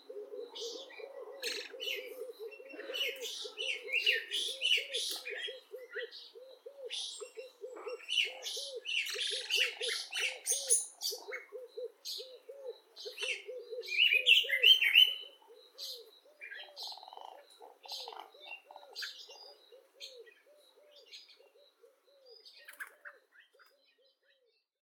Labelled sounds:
Karoo Thrush (Turdus smithi)